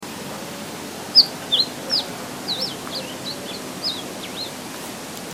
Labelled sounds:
Orange-breasted Bunting (Passerina leclancherii)
- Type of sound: song
- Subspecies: grandior
- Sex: male
- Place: Zona arqueológica de Xochicalco, Morelos, Mexico
- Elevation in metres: 1300
- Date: 2018-03-04 07:30